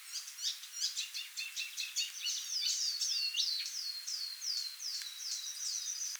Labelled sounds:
Willow Tit (Poecile montanus)
- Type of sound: song
- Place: Felder W Booßen, Germany
- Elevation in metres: 70
- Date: 2023-05-18 11:41